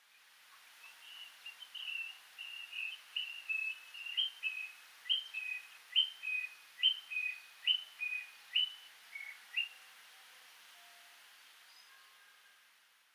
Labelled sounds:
Greater Honeyguide (Indicator indicator)
- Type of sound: song
- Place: Rufisque, Dakar, Senegal
- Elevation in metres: 10
- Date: 2017-05-28 11:00
- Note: Two birds singing simultaneously; nearest bird in baobab. At least one bird was female-type (young male?)